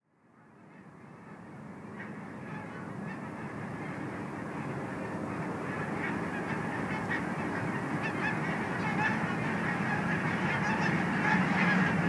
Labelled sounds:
Barnacle Goose (Branta leucopsis)
- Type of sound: flight call
- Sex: female, male
- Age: adult, juvenile
- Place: Ida Gerhard, Netherlands
- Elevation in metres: 10
- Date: 2023-10-29 22:21
- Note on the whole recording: in stereo